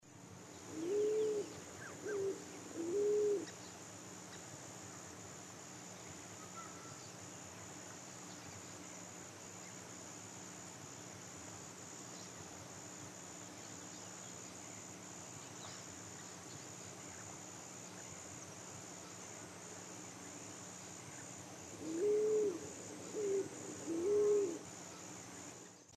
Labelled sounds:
Scaled Pigeon (Patagioenas speciosa)
- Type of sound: song
- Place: Las Delicias, Nicaragua
- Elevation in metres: 0